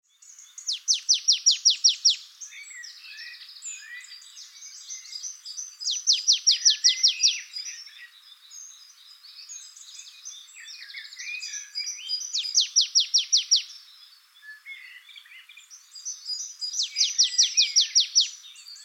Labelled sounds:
Marsh Tit (Poecile palustris)
- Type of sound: song
- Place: K85-Fp10, Meijendel, Wassenaar, ZH, Netherlands
- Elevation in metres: 5
- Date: 2012-03-31 06:55
- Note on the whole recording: This take belongs to the same session as XC97778 and came immediately before it, Contains only one song type. [52.121, 4.340 ul140227]